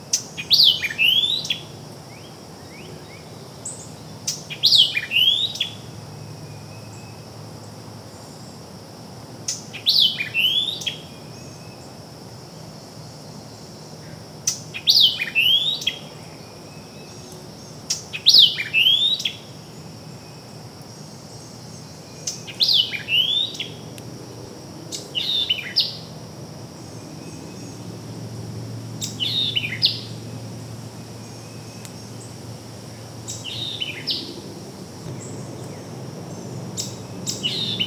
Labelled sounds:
White-eyed Vireo (Vireo griseus)
- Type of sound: song